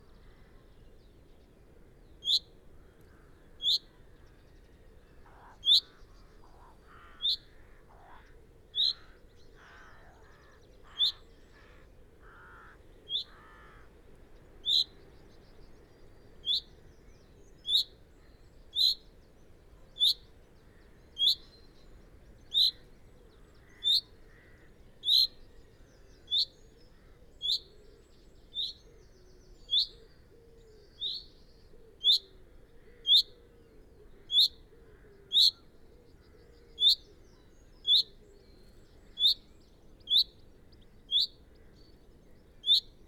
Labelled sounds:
Common Chaffinch (Fringilla coelebs)
- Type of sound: call
- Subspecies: coelebs
- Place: Ryedale District, (near West Heslerton), North Yorkshire, England, United Kingdom
- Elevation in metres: 170
- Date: 2019-04-17 06:09
- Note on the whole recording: Chaffinch call ... not filtered ... parabolic ... background noise